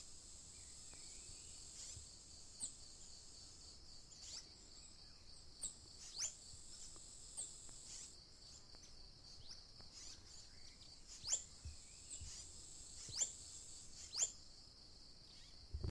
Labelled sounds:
Olive-backed Sunbird (Cinnyris jugularis)
- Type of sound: call